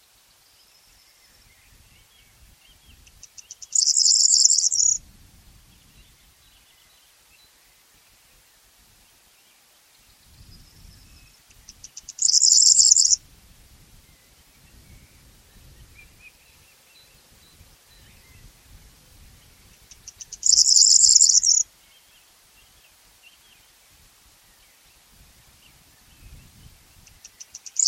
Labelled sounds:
Corn Bunting (Emberiza calandra)
- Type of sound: song